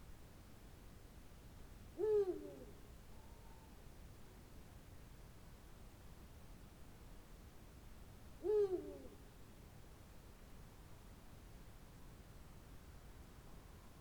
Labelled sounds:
Eurasian Eagle-Owl (Bubo bubo)
- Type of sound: song